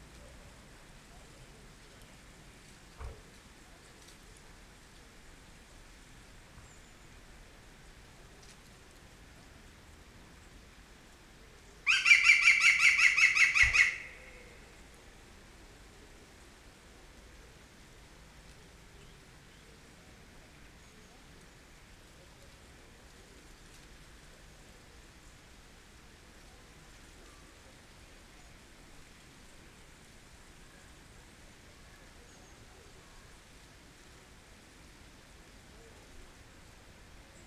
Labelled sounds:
European Green Woodpecker (Picus viridis)
- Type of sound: song